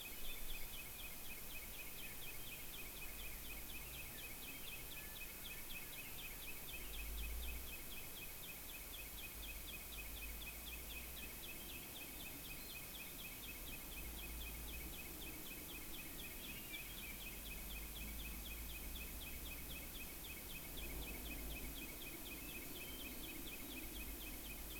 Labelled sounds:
Ruby-crowned Kinglet (Corthylio calendula)